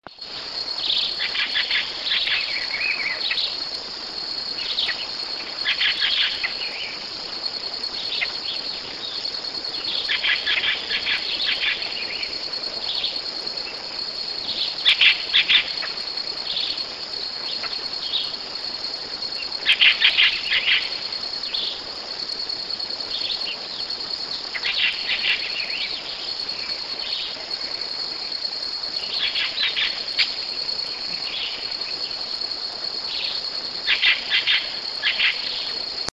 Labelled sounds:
Scaly-headed Parrot (Pionus maximiliani)
- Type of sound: song
- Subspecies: melanoblepharus
- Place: Fazenda Castanheiras (APA -Bororé - Colonia) São Paulo, SP, Brazil
- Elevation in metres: 760
- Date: 2009-10-05 08:45
- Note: A couple perched